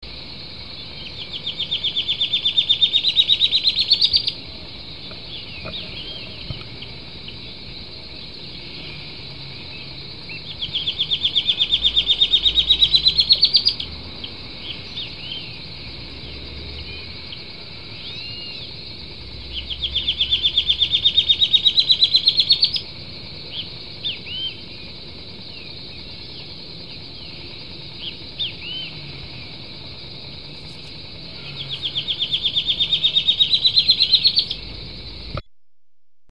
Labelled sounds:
Rufous Gnateater (Conopophaga lineata)
- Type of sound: song
- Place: Londrina - PR, Brazil
- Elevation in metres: 600
- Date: 2010-07-29 8:51